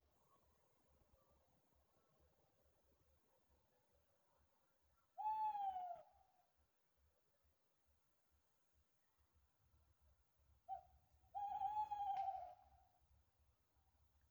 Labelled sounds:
Tawny Owl (Strix aluco)
- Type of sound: call, song
- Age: adult
- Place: Stendal (near Havelberg), Sachsen-Anhalt, Germany
- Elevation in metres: 30
- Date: 2024-03-30 20:00
- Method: in the hand